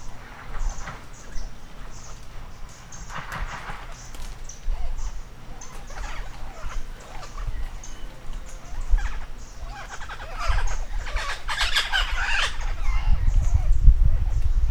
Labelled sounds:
Cuban Amazon (Amazona leucocephala)